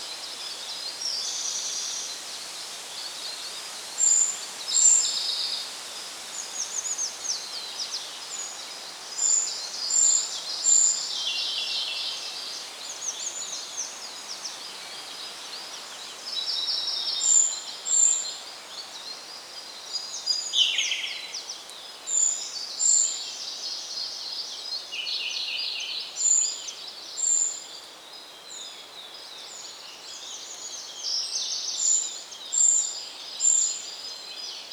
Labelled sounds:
Common Chiffchaff (Phylloscopus collybita)
- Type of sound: song